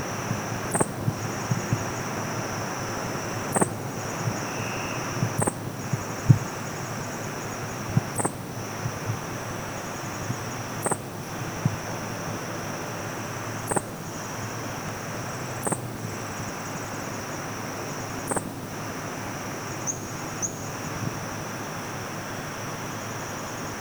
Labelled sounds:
Promeca perakana
- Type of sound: calling song
- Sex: male
- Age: adult
- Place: Selangor, Ulu Gombak Field Study Centre, 20 km NW Kuala Lumpur, Malaysia
- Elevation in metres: 260
- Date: 1989-02-13
- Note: Filename: prpe8903.wav; tape: TDK SA-X90 IECII/TypeII; tape no.: S1/89A